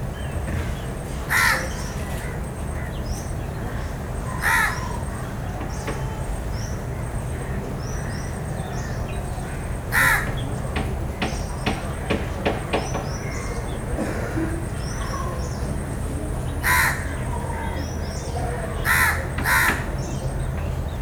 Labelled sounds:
House Crow (Corvus splendens)
- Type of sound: call